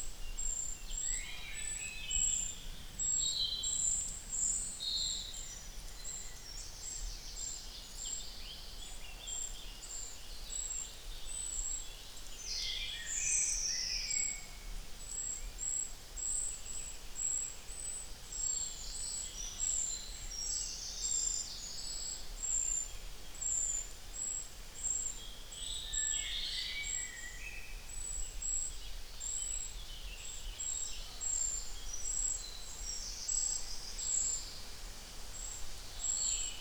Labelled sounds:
Eurasian Treecreeper (Certhia familiaris)
- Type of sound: begging call, call
- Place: Northaw, Herts, United Kingdom
- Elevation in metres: 120
- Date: 2023-06-03 06:29